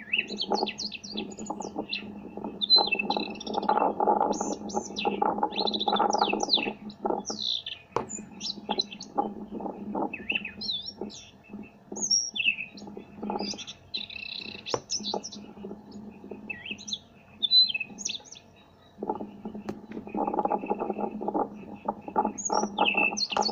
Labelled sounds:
Rufous-tailed Scrub Robin (Cercotrichas galactotes)
- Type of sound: song